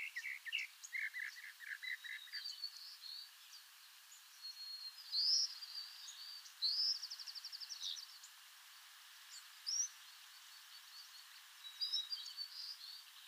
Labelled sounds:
Northern Mockingbird (Mimus polyglottos)
- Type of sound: song